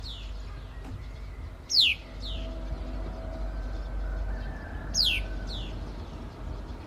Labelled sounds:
White-browed Laughingthrush (Pterorhinus sannio)
- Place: Shangrao Shi, Jiangxi Sheng, China
- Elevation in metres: 70
- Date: 2021-05-09 08:00